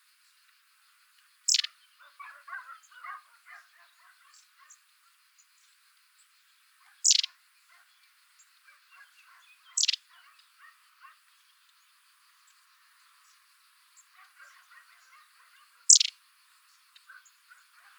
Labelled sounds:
Long-tailed Tit (Aegithalos caudatus)
- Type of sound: call
- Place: Cinigiano (near La Cava), Provincia di Grosseto, Toscana, Italy
- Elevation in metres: 300
- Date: 2016-07-01 19:00